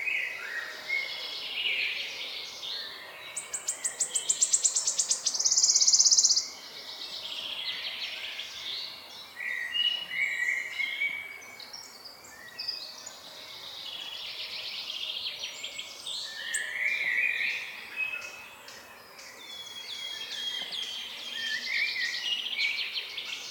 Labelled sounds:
Wood Warbler (Phylloscopus sibilatrix)
- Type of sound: song